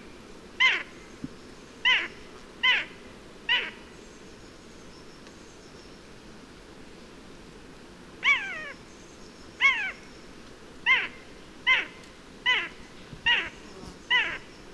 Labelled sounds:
Eurasian Jay (Garrulus glandarius)
- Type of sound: call